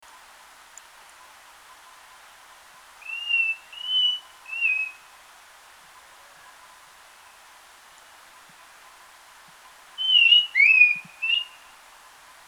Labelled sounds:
Long-billed Thrush (Zoothera monticola)
- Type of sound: song
- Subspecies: monticola
- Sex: male
- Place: Mud Hut, Chopta/Chamoli, Uttarakhand, India
- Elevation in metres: 2900
- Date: 2018-03-18 18:23
- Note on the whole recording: Bird seen but really only in silhouette in the day's last light, and never so well to recognize bill shape, for example. Identification rests mostly on comparisons with other recordings here at XC, which strongly resemble this recording, esp. XC255669 which was recorded very near here. This recording made across a small valley, perhaps at distance 200 m. Somewhat upped in volume. This was the second day that the bird appeared in last daylight in the tree, standing at the outer edge of a bend in the main road. Same bird as next recording